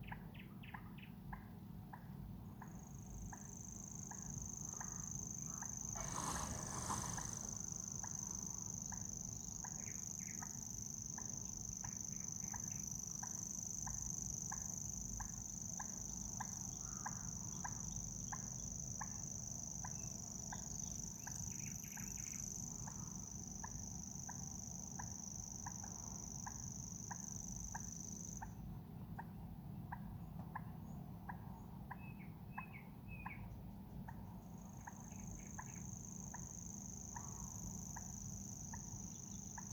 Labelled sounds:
Eurasian Coot (Fulica atra)
- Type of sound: call
- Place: Sjöbo Municipality, Skåne län, Sweden
- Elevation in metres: 100
- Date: 2019-05-31 21:30